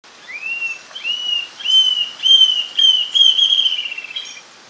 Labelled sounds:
Rufous-tailed Jacamar (Galbula ruficauda)
- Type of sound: song
- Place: Porto Franco, Maranhão Ecopousada Brasil, Brazil
- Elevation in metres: 280
- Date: 2018-07-11 9:30